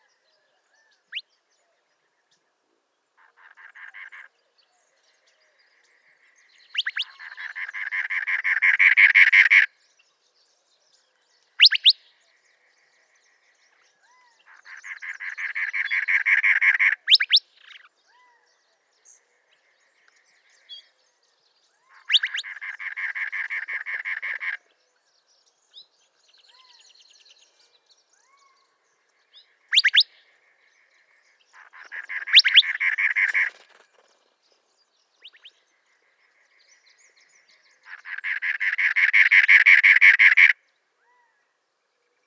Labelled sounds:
Cactus Wren (Campylorhynchus brunneicapillus)